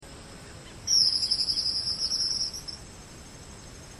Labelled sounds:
Tropical Kingbird (Tyrannus melancholicus)
- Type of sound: song
- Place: Banhado do Maçarico region, Rio Grande, Rio Grande do Sul, Brazil
- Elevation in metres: 2
- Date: 2011-12-13 18:00
- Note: After playback; in tall bushes in grassland-wetland mosaic